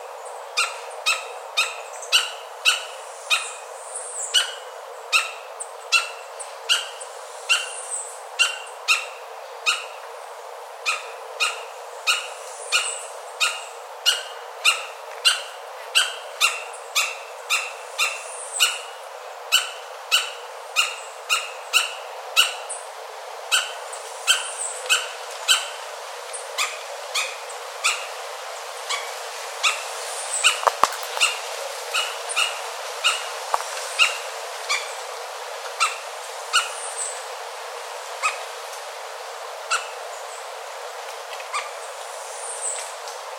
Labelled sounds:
Puerto Rican Woodpecker (Melanerpes portoricensis)